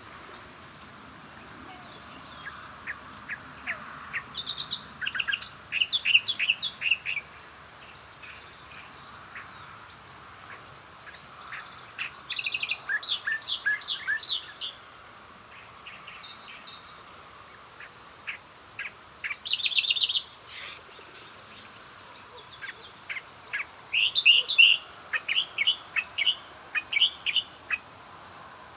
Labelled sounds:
Australian Reed Warbler (Acrocephalus australis)
- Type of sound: song